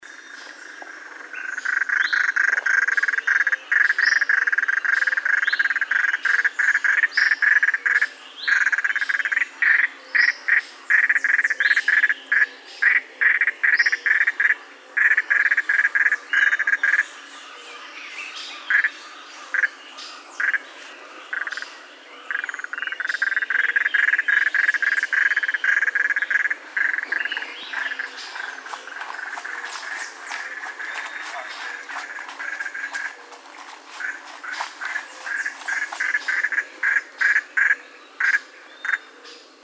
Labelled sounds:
Gilded Barbet (Capito auratus)
- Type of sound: call
- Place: Morro de Calzada, San Martin, Peru
- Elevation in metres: 950
- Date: 2009-12-21 06:35